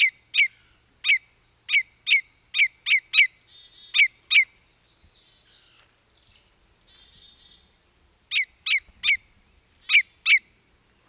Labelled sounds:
Ruby-crowned Kinglet (Corthylio calendula)